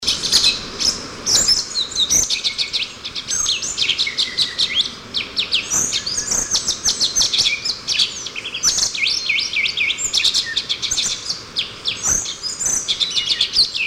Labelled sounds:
Ochre-breasted Tanager (Chlorothraupis stolzmanni)
- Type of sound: dawn song
- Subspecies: stolzmanni
- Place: El Oro: Reserva Buenaventura 9 km WNW Piñas, Ecuador
- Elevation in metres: 900
- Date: 1991-04-16 06:12